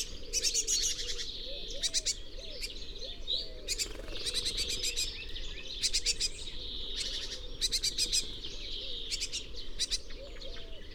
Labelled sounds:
Great Tit (Parus major)
- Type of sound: call